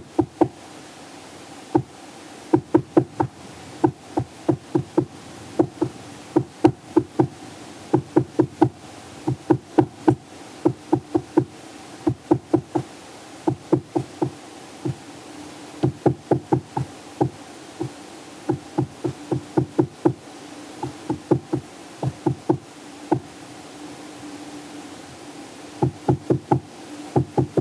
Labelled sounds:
Black Woodpecker (Dryocopus martius)
- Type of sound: drumming